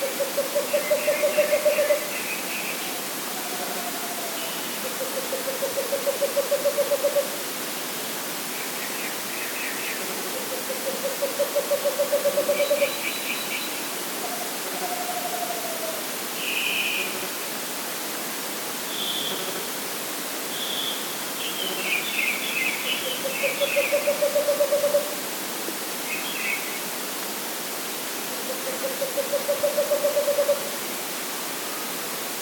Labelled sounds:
Western Screech Owl (Megascops kennicottii)
- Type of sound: call